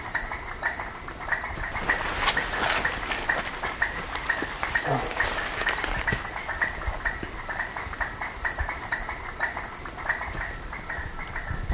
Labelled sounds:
Black-headed Tanager (Stilpnia cyanoptera)
- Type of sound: call
- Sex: male
- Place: La Escalera, Bolívar, Venezuela
- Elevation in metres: 1400
- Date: 2015-02-11 10:00